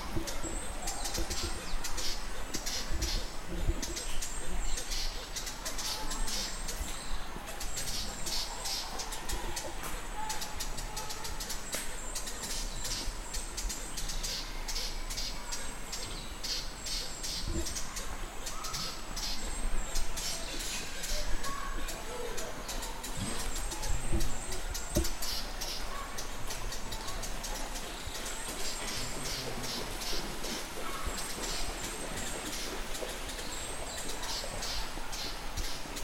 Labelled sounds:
Buff-breasted Wren (Cantorchilus leucotis)
- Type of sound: alarm call